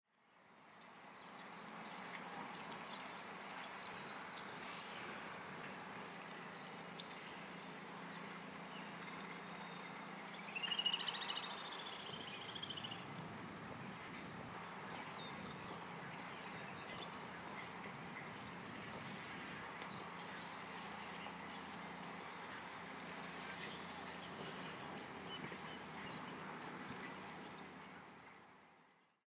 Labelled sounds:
Eastern Yellow Wagtail (Motacilla tschutschensis)
- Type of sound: call
- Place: Fengxian Wetlands, Shanghai, China
- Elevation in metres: 0
- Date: 2022-09-25 08:57
- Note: Mic: Rode VideoMic NTG Rec: Sony PCM-M10